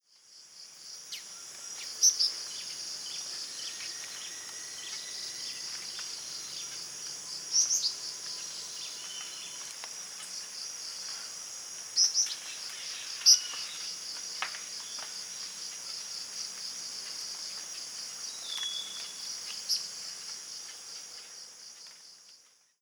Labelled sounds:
Yellow-rumped Flowerpecker (Prionochilus xanthopygius)
- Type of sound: call
- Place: Rainforest Discovery Centre, Sandakan, Sabah, Malaysia
- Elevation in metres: 50
- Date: 2017-12-23 06:59
- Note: bird not seen bot sonogram resembles XC360015; 15-30 seconds removed between vocalisations